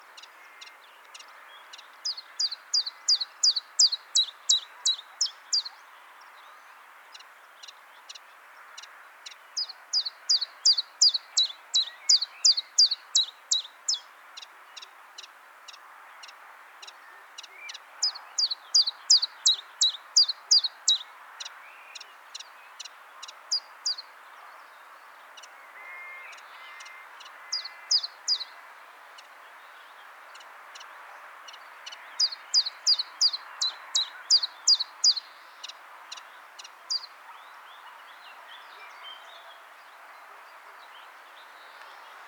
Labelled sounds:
Common Chiffchaff (Phylloscopus collybita)
- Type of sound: call, song
- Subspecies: collybita
- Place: Groningen, UT Delfiaweg-Oost (near Groningen), Groningen, Groningen, Netherlands
- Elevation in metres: 10
- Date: 2022-05-10 19:30
- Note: Sennheiser ME66 + Olympus LS-12. Strange calling in between song fragments